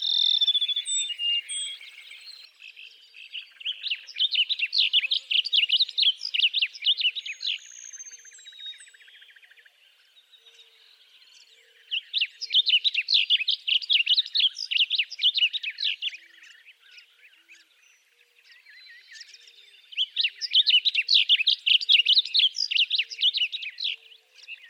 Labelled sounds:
Blue Grosbeak (Passerina caerulea)
- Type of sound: dawn song